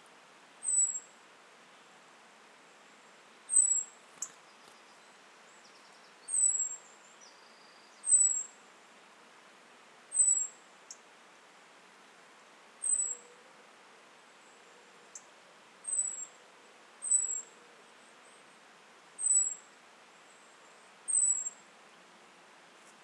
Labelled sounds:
European Robin (Erithacus rubecula)
- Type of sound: alarm call